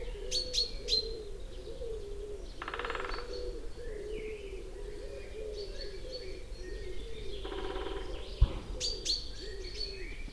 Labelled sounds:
Great Spotted Woodpecker (Dendrocopos major)
- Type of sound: drumming
- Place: Ryedale District (near Helperthorpe), North Yorkshire, England, United Kingdom
- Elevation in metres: 80
- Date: 2013-03-31 08:02
- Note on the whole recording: Great spotted woodpecker drumming soundscape ... not filtered ... parabolic